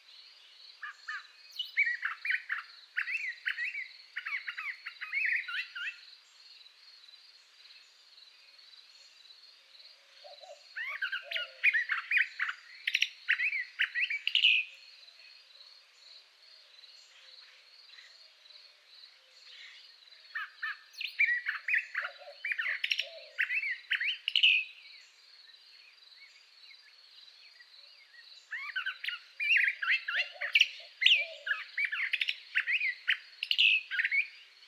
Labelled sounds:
Curve-billed Thrasher (Toxostoma curvirostre)
- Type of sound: song